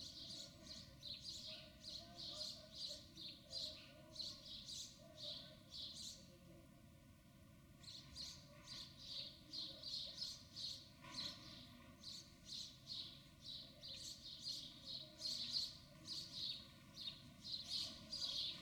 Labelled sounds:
House Sparrow (Passer domesticus)